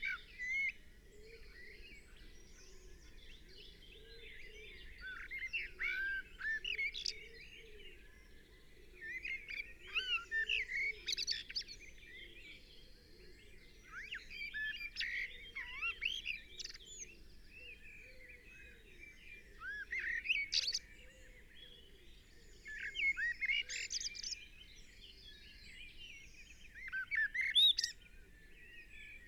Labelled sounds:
Common Blackbird (Turdus merula)
- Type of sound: song